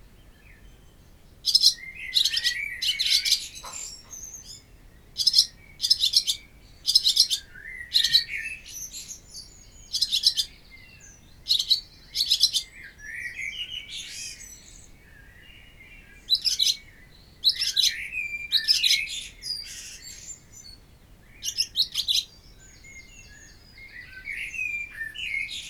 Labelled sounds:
Barn Swallow (Hirundo rustica)
- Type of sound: song